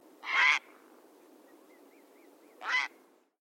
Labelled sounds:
Grey Heron (Ardea cinerea)
- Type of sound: flight call
- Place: Chablais de Cudrefin, Switzerland
- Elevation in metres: 420
- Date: 2014-09-19 08:00